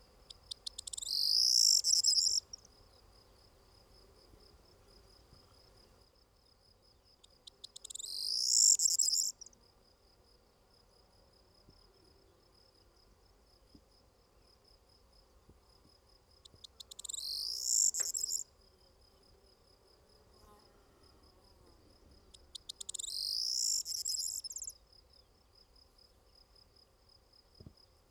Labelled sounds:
Corn Bunting (Emberiza calandra)